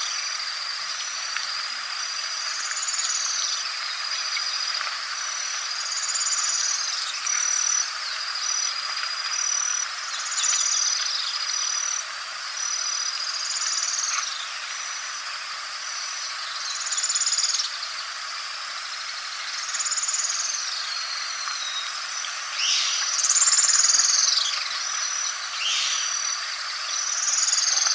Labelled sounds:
Olive Spinetail (Cranioleuca obsoleta)
- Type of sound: song